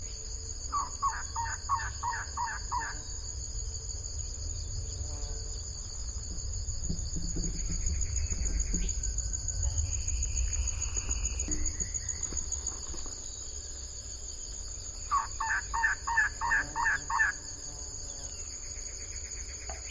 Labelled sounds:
Elegant Trogon (Trogon elegans)
- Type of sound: song
- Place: San Pedro La Junta, Puebla, Mexico
- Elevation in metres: 1100
- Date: 2016-07-14 18:00